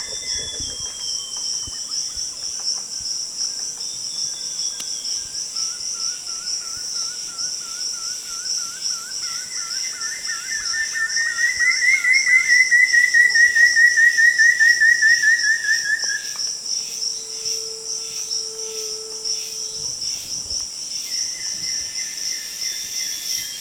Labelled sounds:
Rufous-fronted Antthrush (Formicarius rufifrons)
- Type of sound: song